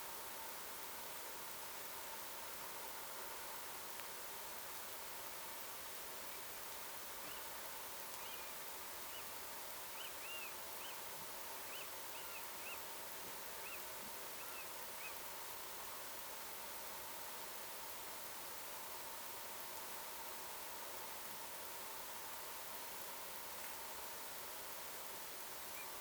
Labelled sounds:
Little Owl (Athene noctua)